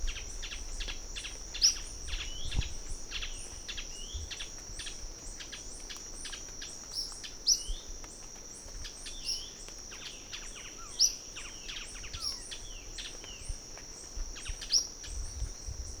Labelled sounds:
Coraya Wren (Pheugopedius coraya)
- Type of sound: song
- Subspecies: griseipectus
- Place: Reserva Pumamaki, sector Lisanyacu, junto al río Illoculín, prov. Napo, Ecuador
- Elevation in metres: 750
- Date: 2024-03-28 07:30